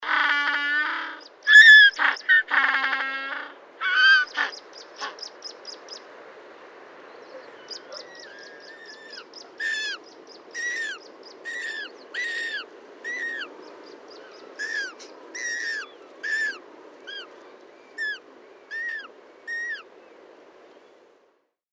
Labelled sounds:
African Penguin (Spheniscus demersus)
- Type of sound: call
- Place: Stone Point, Betty's Bay, Western Cape, South Africa
- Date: 2017-09-26 12:00
- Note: Calls and high-pitched calls of juveniles